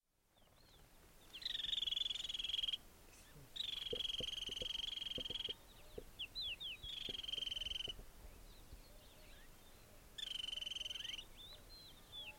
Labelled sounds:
Fulvous Babbler (Argya fulva)
- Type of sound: alarm call, call
- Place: Rissani, Morocco
- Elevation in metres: 750
- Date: 2015-12-18 14:30
- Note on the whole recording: Several cuts from small flock on edges of cultivated fields. Quite skulking; coming out onto edge in respones to playback and pishing